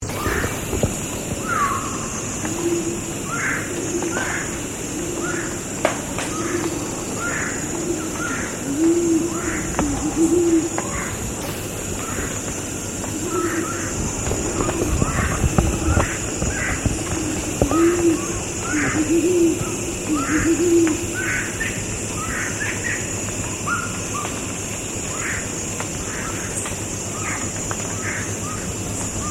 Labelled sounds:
Papuan Babbler (Garritornis isidorei)
- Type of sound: song
- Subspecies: isidorei
- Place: Kuala Kencana, Freeport, Papua, Indonesia
- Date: 2002-04-06 07:35